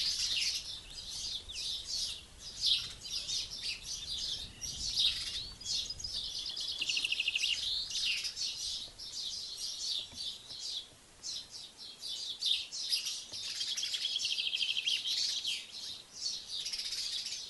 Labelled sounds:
House Sparrow (Passer domesticus)